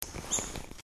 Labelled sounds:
Montane Foliage-gleaner (Anabacerthia striaticollis)
- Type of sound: call
- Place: RNA El Dorado, Sierra de Santa Marta, Magdalena, Colombia
- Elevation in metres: 1800